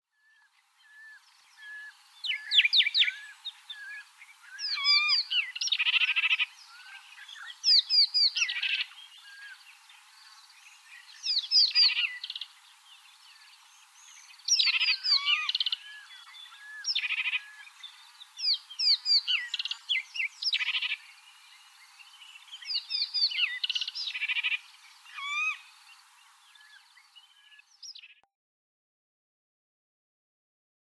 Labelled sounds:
Ashy Tit (Melaniparus cinerascens)
- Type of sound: call
- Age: adult
- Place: Ditsobotla Local Municipality (near Dupperspos), Ngaka Modiri Molema, North West, South Africa
- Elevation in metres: 1500
- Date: 2020-11-20 06:30
- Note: Calling from thornveld. Amplification Peak -3.0dB, Noise Reduction 6dB, Spectral delete applied